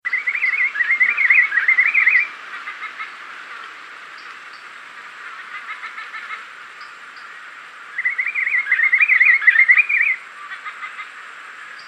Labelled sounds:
East Coast Akalat (Sheppardia gunningi)
- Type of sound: song
- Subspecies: sokokensis
- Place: Arabuko-Sokoke Forest, Kenya
- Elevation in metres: 60
- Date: 2009-07-02